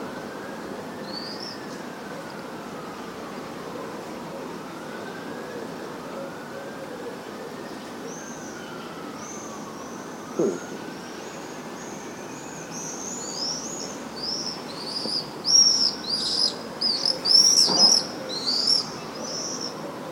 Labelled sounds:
Common Swift (Apus apus)
- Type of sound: call